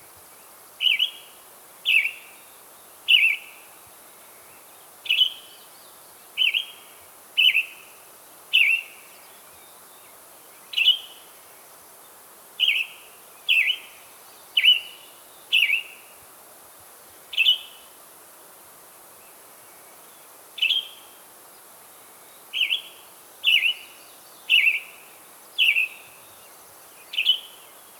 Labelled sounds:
Western Tanager (Piranga ludoviciana)
- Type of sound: song